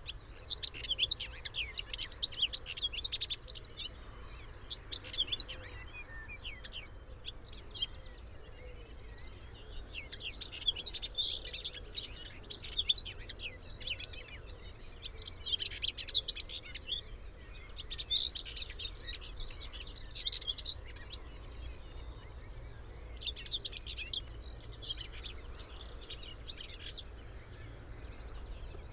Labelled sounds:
Common Whitethroat (Curruca communis)
- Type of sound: call